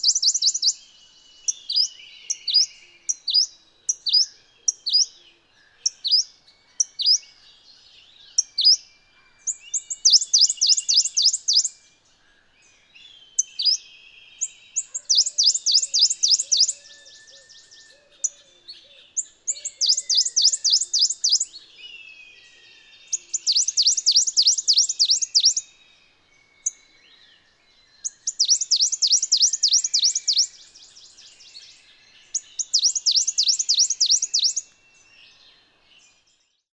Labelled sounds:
Western Crowned Warbler (Phylloscopus occipitalis)
- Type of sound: call